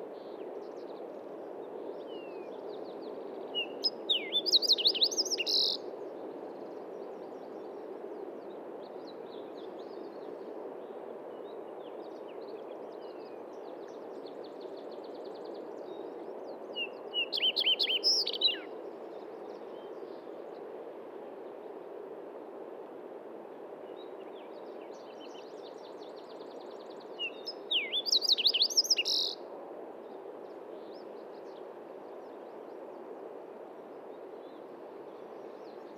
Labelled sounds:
Thick-billed Fox Sparrow (Passerella megarhyncha)
- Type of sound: song